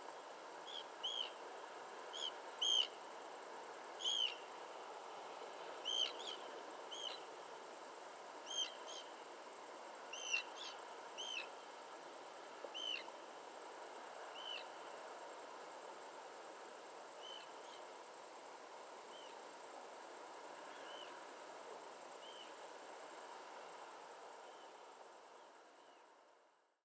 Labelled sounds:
Arctic Tern (Sterna paradisaea)
- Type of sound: nocturnal flight call